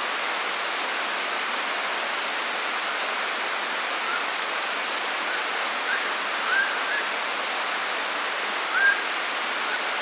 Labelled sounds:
Whitehead's Trogon (Harpactes whiteheadi)
- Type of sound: call